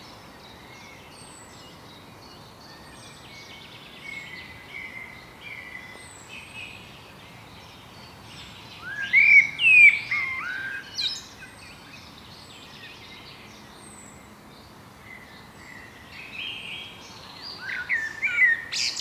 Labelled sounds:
Common Blackbird (Turdus merula)
- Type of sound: song